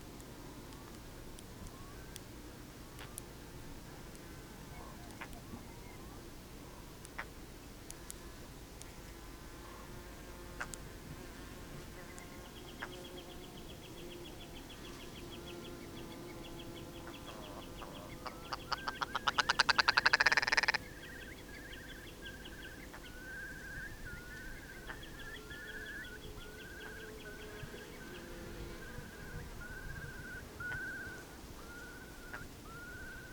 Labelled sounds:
Willow Ptarmigan (Lagopus lagopus)